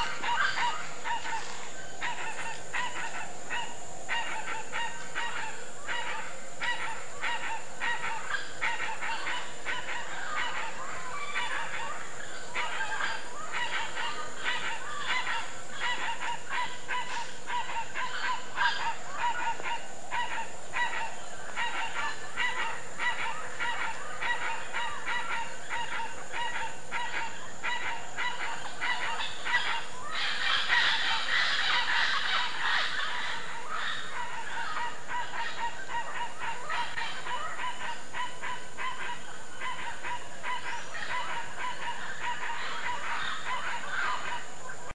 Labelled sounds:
White-crested Guan (Penelope pileata)
- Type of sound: call